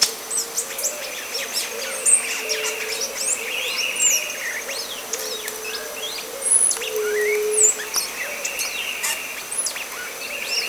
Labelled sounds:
Black-goggled Tanager (Trichothraupis melanops)